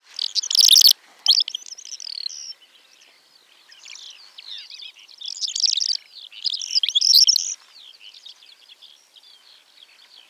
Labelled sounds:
Calandra Lark (Melanocorypha calandra)
- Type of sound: call, flight call, song
- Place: Saint-Martin-de-Crau, Bouches-du-Rhône, Provence-Alpes-Côte d'Azur, France
- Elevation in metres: 20
- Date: 2018-04-14 08:00